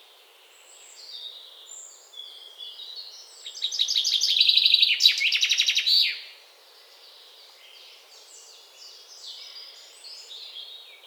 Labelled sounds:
Common Chaffinch (Fringilla coelebs)